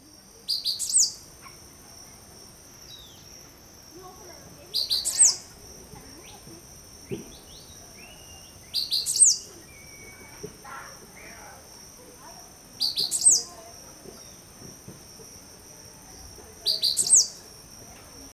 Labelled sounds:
Yellow-throated Euphonia (Euphonia hirundinacea)
- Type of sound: song
- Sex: male
- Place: Tierra Blanca, Nuevo Celilac, Santa Bárbara, Honduras
- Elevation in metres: 700
- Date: 2012-08-26 09:00